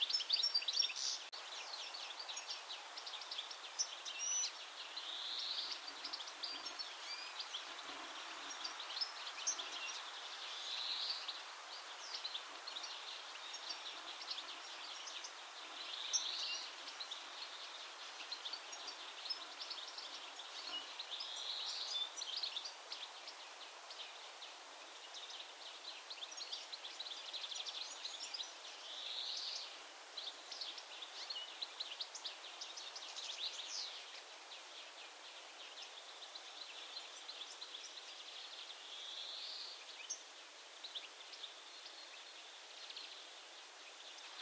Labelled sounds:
European Goldfinch (Carduelis carduelis)